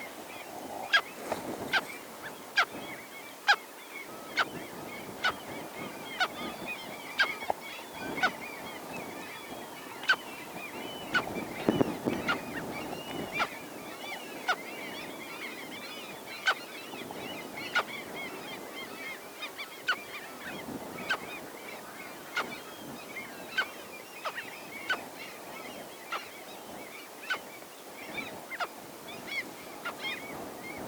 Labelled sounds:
Parasitic Jaeger (Stercorarius parasiticus)
- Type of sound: alarm call, call
- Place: Gamvik, Finnmark, Norway
- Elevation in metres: 40
- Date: 2014-08-23 12:00
- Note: Soft alarms, probably to warn the chick